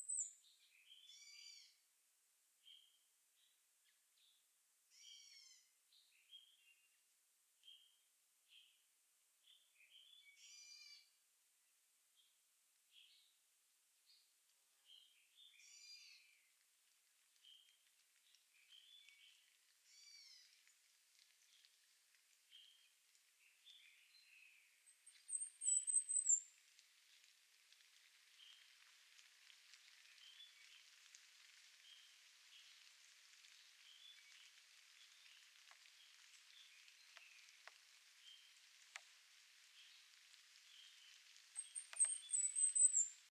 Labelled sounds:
Chestnut-crowned Warbler (Phylloscopus castaniceps)
- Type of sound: song